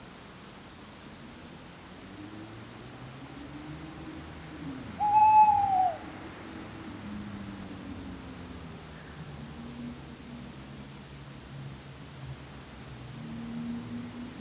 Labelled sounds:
Tawny Owl (Strix aluco)
- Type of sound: call